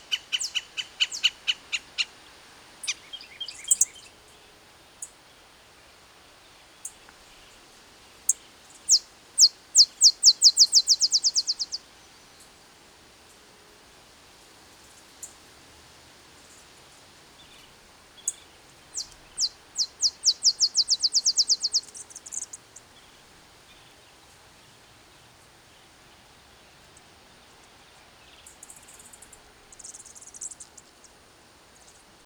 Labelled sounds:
Olive Sparrow (Arremonops rufivirgatus)